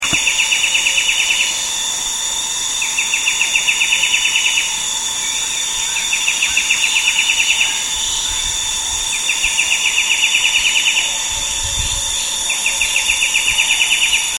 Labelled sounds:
Rufous-fronted Tailorbird (Orthotomus frontalis)
- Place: PICOP, Bislig, Mindanao, Philippines
- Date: 2009-05-06 07:00